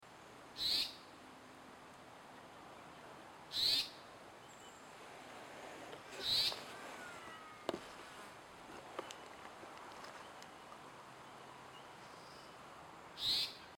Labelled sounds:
Satin Flycatcher (Myiagra cyanoleuca)
- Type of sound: call
- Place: Cowes, Victoria, Australia
- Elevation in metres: 50
- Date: 2013-01-27 09:00
- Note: A male calling from a tree